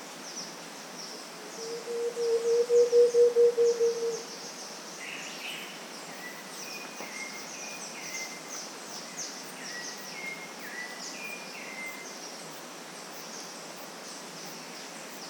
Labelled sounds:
Variegated Antpitta (Grallaria varia)
- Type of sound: song